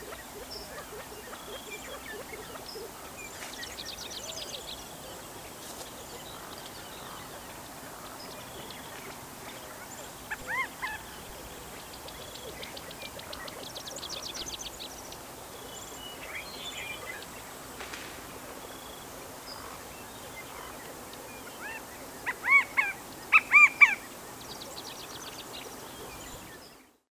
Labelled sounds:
California Quail (Callipepla californica)
- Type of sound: call